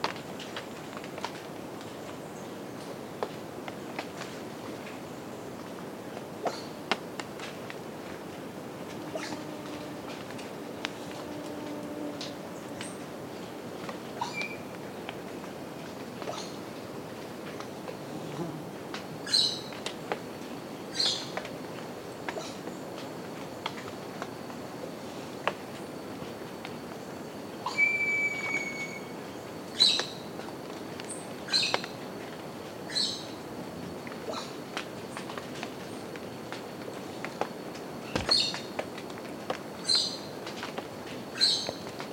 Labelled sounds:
Red-bellied Grackle (Hypopyrrhus pyrohypogaster)